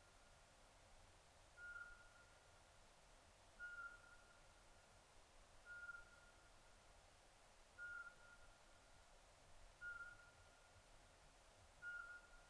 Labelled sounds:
Eurasian Pygmy Owl (Glaucidium passerinum)
- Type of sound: song